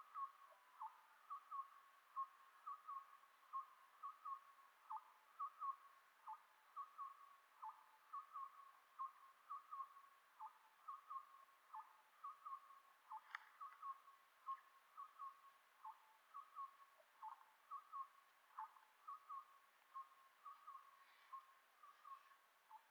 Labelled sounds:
Oriental Scops Owl (Otus sunia)
- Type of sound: song